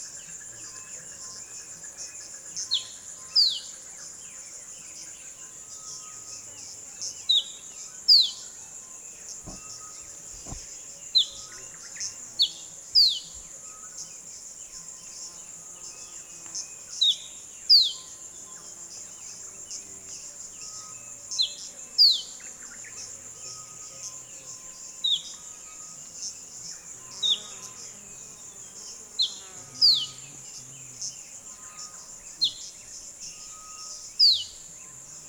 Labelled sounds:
Amethyst Sunbird (Chalcomitra amethystina)
- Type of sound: call